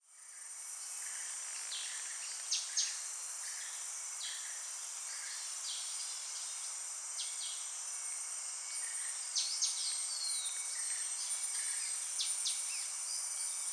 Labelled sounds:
Purple-naped Sunbird (Kurochkinegramma hypogrammicum)
- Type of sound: call
- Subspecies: nuchale
- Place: Gunung Nuang Recreational Forest, Hulu Langat District (near Hulu Langat), Selangor, Malaysia
- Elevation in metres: 160
- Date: 2022-07-17 10:00